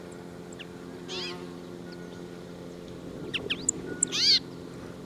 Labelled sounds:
Brambling (Fringilla montifringilla)
- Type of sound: flight call
- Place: Carolles, Manche, Normandie, France
- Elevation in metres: 40
- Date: 2021-10-17 11:30